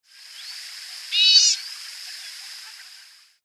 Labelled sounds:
Masked Gnatcatcher (Polioptila dumicola)
- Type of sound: song
- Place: Saladillo, Buenos Aires, Argentina